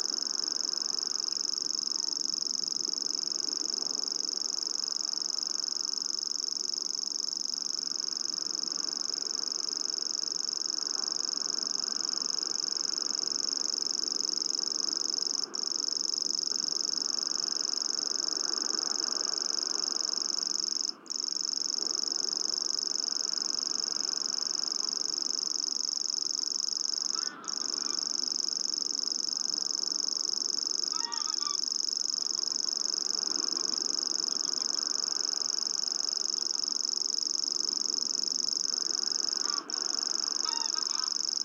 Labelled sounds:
Common Grasshopper Warbler (Locustella naevia)
- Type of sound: song